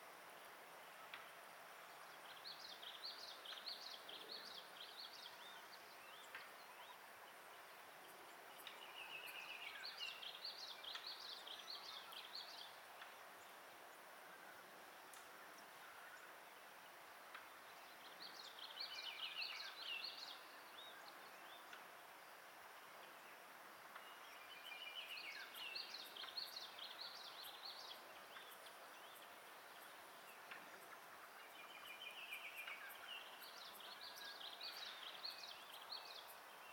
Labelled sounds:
Red-faced Crombec (Sylvietta whytii)
- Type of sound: song
- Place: Enashipai, Karagita, Nakuru County, Kenya
- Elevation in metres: 1900
- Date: 2015-10-16 17:00